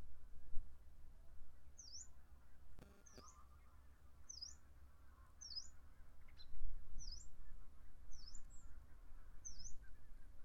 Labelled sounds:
Yellow-browed Warbler (Phylloscopus inornatus)
- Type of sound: call